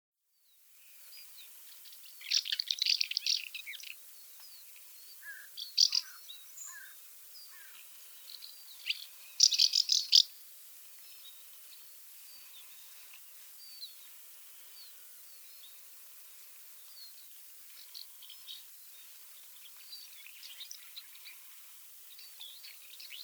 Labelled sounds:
Common House Martin (Delichon urbicum)
- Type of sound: flight call, song
- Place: Stange, Hedmark, Norway
- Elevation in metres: 150
- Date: 2019-05-05 14:06